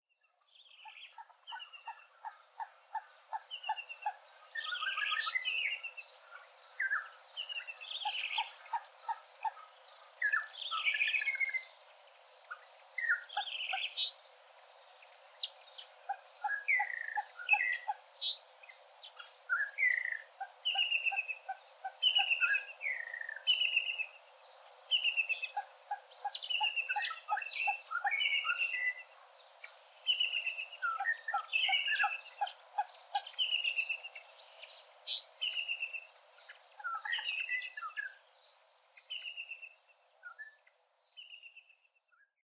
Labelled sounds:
Common Moorhen (Gallinula chloropus)
- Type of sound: Traffic, call
- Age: adult
- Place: City of Matlosana (near Klerksdorp), Southern DC, North West, South Africa
- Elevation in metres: 1300
- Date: 2021-09-24 05:30
- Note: Moorhen clucking softly as it foraged between reeds